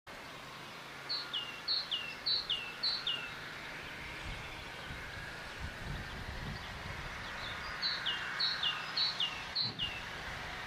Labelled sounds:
Great Tit (Parus major)
- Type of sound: song
- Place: parque del alamillo, sevilla, andalucía, Spain
- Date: 2015-05-10